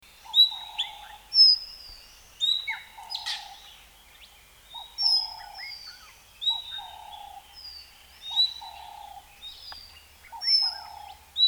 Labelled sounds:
Arnot's Chat (Myrmecocichla arnotti)
- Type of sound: call
- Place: North Swaka Forest Reserve, Mkushi, Central Province, Zambia
- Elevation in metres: 1200
- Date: 2023-06-18 08:00